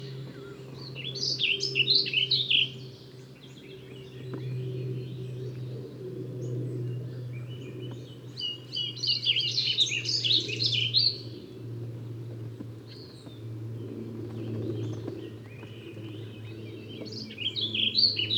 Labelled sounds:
Warbling Vireo (Vireo gilvus)
- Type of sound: song
- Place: Widgeon Creek, British Columbia, Canada
- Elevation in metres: 10
- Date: 2019-06-24 11:00